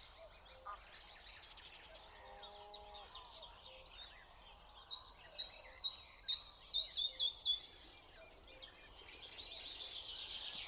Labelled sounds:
Red-breasted Flycatcher (Ficedula parva)
- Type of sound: song